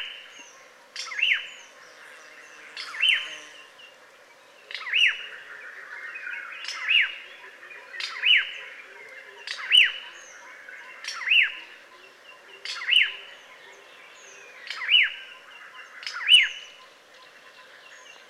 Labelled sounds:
Black-backed Puffback (Dryoscopus cubla)
- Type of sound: call